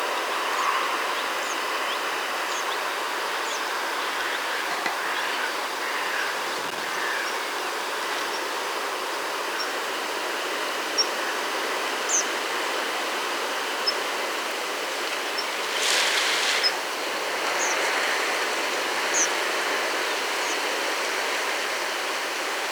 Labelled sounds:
Tree Pipit (Anthus trivialis)
- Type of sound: flight call
- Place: Ersa, Haute-Corse, Corsica, France
- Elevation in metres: 0
- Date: 2019-04-14 07:00